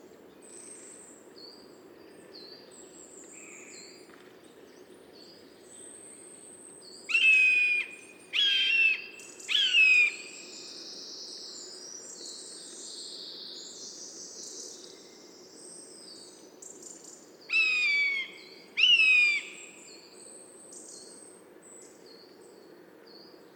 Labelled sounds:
Common Buzzard (Buteo buteo)
- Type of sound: begging call